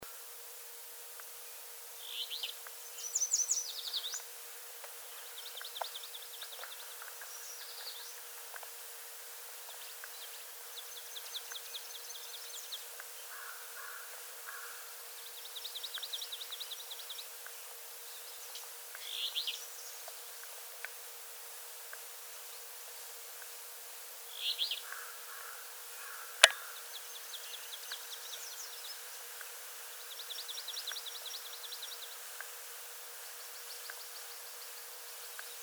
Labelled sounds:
Alder Flycatcher (Empidonax alnorum)
- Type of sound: song
- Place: Bashakill, Sullivan, New York, United States
- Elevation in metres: 420
- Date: 1992-05-30
- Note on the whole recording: Song from a bird in brushy wet field